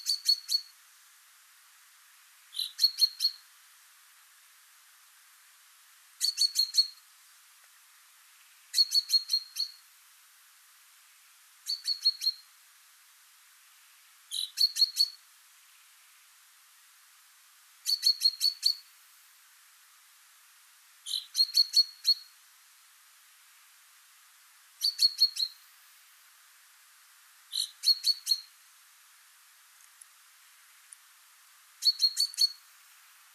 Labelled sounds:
Common Chaffinch (Fringilla coelebs)
- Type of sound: call